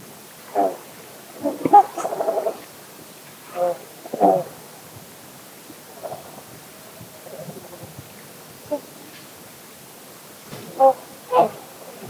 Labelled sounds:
Trumpeter Swan (Cygnus buccinator)
- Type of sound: call
- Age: adult
- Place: Conners Lake, Okanogan County, Washington, United States
- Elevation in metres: 460
- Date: 2021-03-30 21:05
- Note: Birds floating in lake just after dark gave this interesting type of a soft trill call